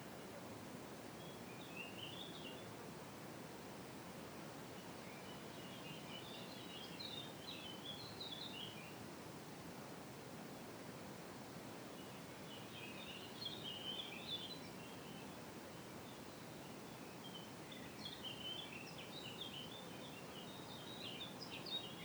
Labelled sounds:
Eurasian Blackcap (Sylvia atricapilla)